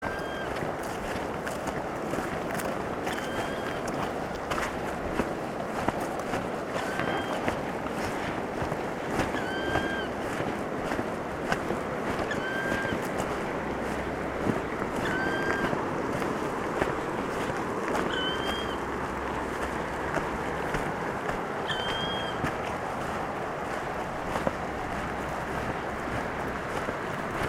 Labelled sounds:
Black Woodpecker (Dryocopus martius)
- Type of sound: call
- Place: Momskiy Natsional'nyy Ulus, Sakha Republic, Russian Federation
- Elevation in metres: 340
- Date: 2021-06-19 13:00